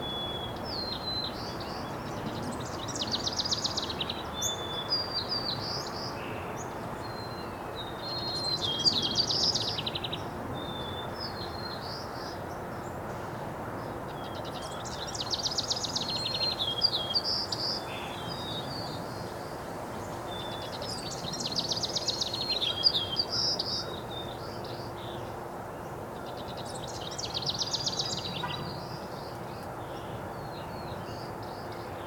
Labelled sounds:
White-crowned Sparrow (Zonotrichia leucophrys)
- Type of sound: song